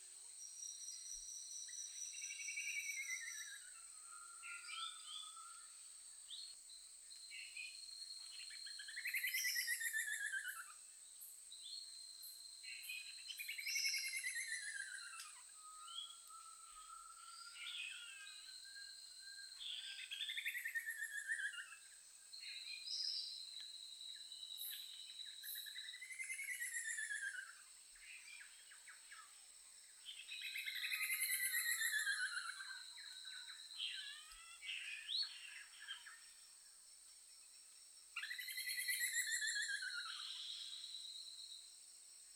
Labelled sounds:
Amazonian Barred Woodcreeper (Dendrocolaptes certhia)
- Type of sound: song